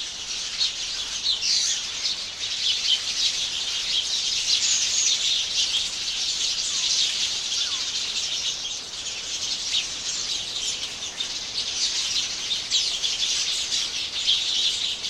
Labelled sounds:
House Sparrow (Passer domesticus)
- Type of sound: call